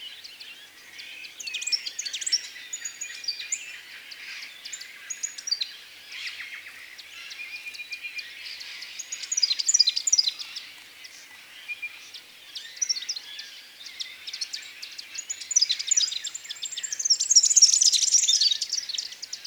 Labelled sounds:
Yellow-rumped Thornbill (Acanthiza chrysorrhoa)
- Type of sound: song